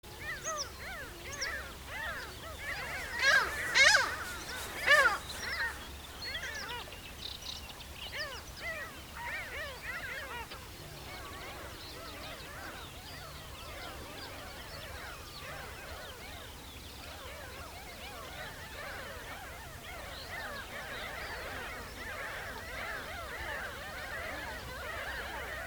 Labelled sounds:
Mediterranean Gull (Ichthyaetus melanocephalus)
- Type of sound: flight call
- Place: Priyutnoye, Priyutnenskiy rayon, Respublika Kalmykiya, Russian Federation
- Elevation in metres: 20
- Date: 2017-04-14 06:00